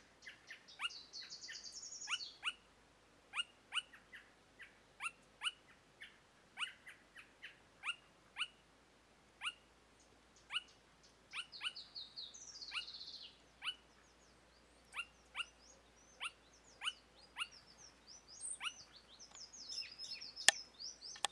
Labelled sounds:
Blackish Tapaculo (Scytalopus latrans)
- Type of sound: song